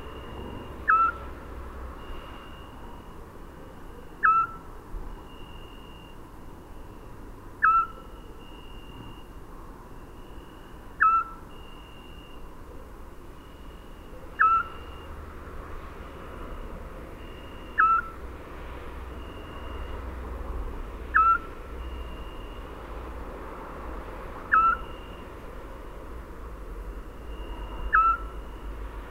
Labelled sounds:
Eurasian Scops Owl (Otus scops)
- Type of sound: song